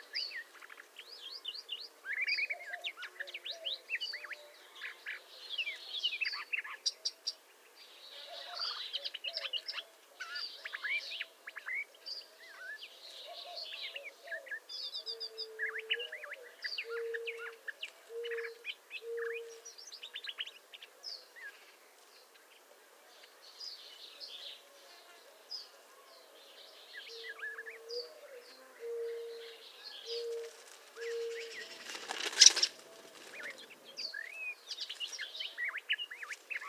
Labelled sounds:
Curve-billed Thrasher (Toxostoma curvirostre)